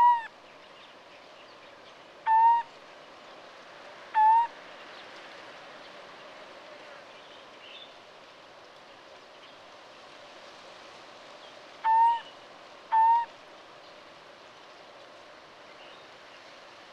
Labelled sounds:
Vieillot's Barbet (Lybius vieilloti)
- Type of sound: call